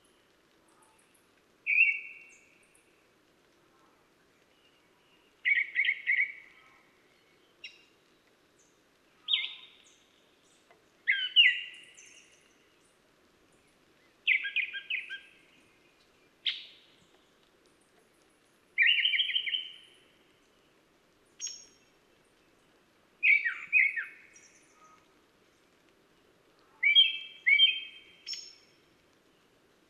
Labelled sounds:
Black Thrush (Turdus infuscatus)
- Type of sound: song